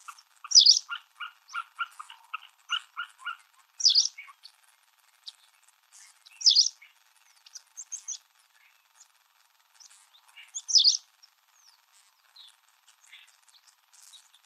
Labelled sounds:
White Wagtail (Motacilla alba)